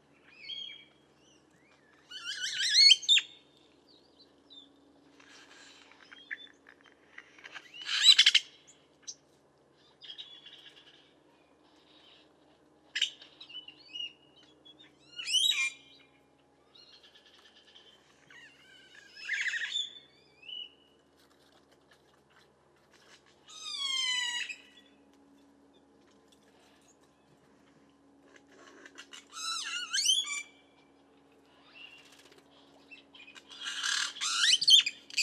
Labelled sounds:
Great-tailed Grackle (Quiscalus mexicanus)